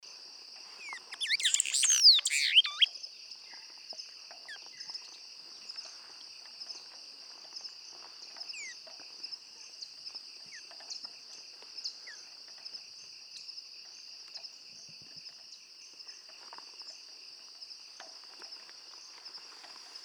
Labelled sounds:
Bar-winged Weaver (Ploceus angolensis)
- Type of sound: song
- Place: Mutinondo Wilderness, Northern Province, Zambia
- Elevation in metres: 1500
- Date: 2021-12-20